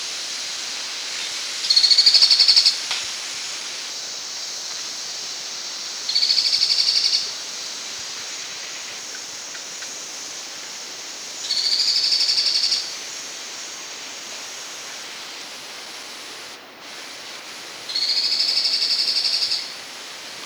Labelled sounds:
Buff-rumped Woodpecker (Meiglyptes tristis)
- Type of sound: call
- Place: Khao Sok National Park, Thailand
- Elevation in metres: 90
- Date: 1984-06-08 14:50